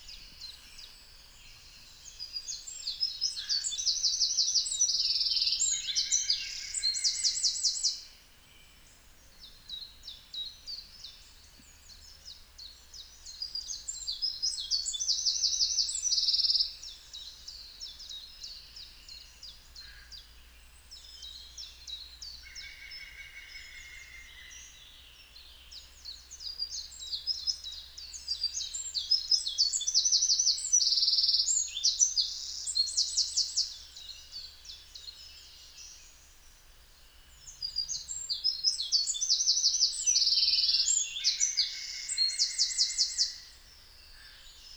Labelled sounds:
Eurasian Wren (Troglodytes troglodytes)
- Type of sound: song